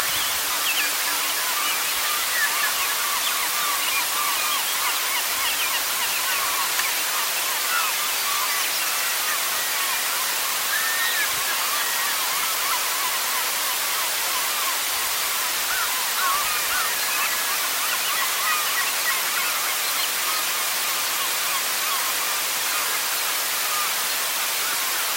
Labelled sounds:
American Herring Gull (Larus smithsonianus)
- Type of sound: call
- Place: Brier Island, Nova Scotia, Canada
- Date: 2015-07-05 09:05
- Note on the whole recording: A second colony at Big Pond, distant